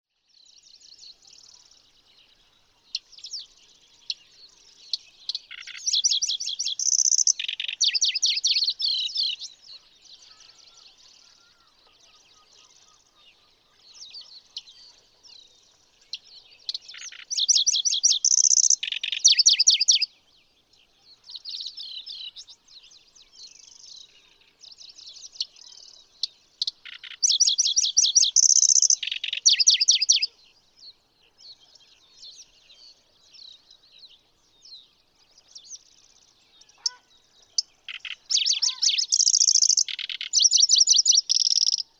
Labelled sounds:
Pallas's Grasshopper Warbler (Helopsaltes certhiola)
- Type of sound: song
- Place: Protoka Srednyaya Field Station, Buryatia, Russian Federation
- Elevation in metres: 460
- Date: 2017-06-18 07:00
- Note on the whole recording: Songs from a bird moving low in dense willows near the river channel